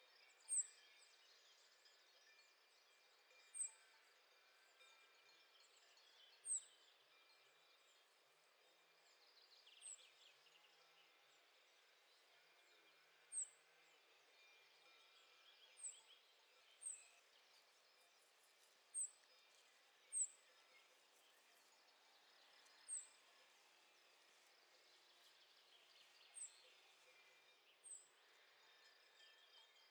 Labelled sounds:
Rock Bunting (Emberiza cia)
- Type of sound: call
- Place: Le Reposoir, Haute-Savoie, Auvergne-Rhône-Alpes, France
- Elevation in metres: 1400
- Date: 2020-06-15 07:30